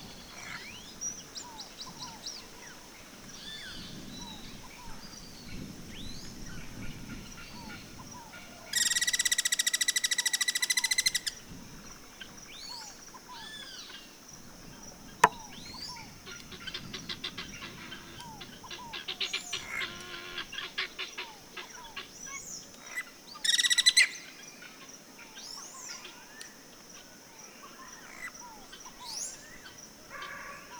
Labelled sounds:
Guira Cuckoo (Guira guira)
- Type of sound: alarme